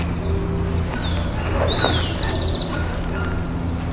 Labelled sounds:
Eared Dove (Zenaida auriculata)
- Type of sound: song
- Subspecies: pentheria
- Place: Bogotá, Bogotá, Colombia
- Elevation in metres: 2600
- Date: 2018-07-03 06:36